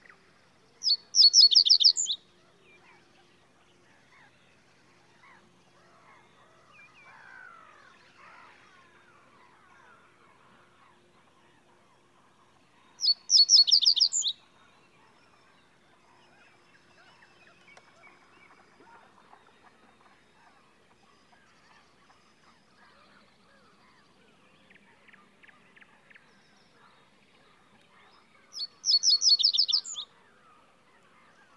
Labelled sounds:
Common Reed Bunting (Emberiza schoeniclus)
- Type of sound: song
- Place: Hässlö, Västerås, Sweden
- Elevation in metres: 10
- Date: 2015-05-16 05:06
- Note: Song from a bush out in the reed of the lake